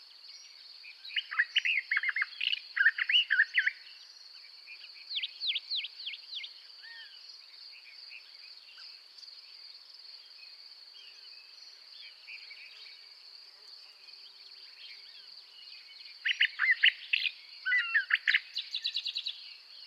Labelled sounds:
Curve-billed Thrasher (Toxostoma curvirostre)
- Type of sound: song